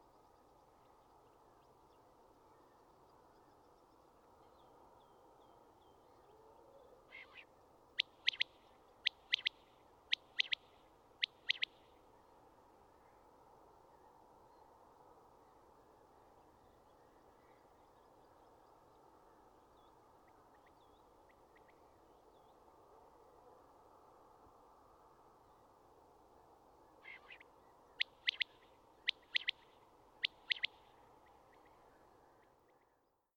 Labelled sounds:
Common Quail (Coturnix coturnix)
- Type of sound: song